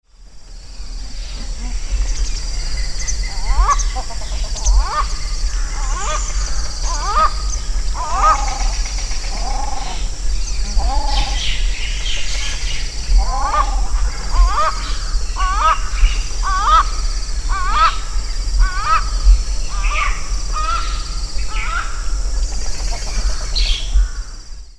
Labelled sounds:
Grey-headed Fish Eagle (Haliaeetus ichthyaetus)
- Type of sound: call
- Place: Kaziranga National Park, Assam, India
- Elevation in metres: 90
- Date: 2015-01-24 09:00
- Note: Two birds seen near a water body. No major processing used except "normalisation" in Sound Forge and fade in and fade out. Clear sunny morning